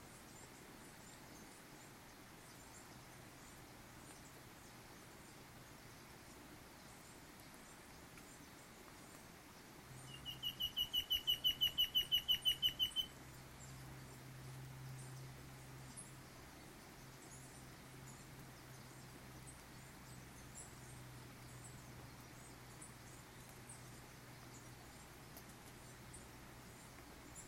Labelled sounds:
Rufous-breasted Antpitta (Grallaricula leymebambae)
- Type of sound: song